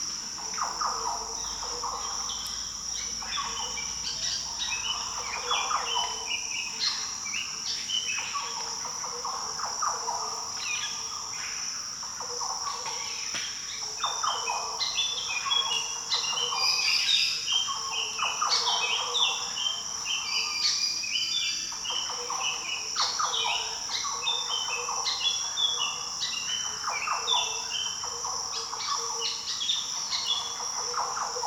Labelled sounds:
Large-billed Gerygone (Gerygone magnirostris)
- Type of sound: song
- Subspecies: cairnsensis
- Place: Daintree, Queensland, Australia
- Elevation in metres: 20
- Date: 2013-11-07 07:30